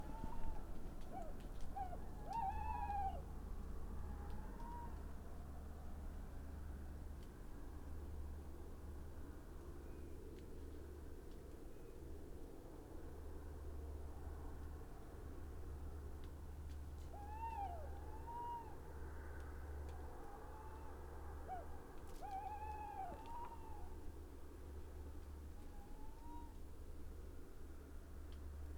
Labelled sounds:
Tawny Owl (Strix aluco)
- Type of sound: call
- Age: adult
- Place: Ryedale District, (near Helperthorpe), North Yorkshire, England, United Kingdom
- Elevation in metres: 90
- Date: 2020-09-18 05:44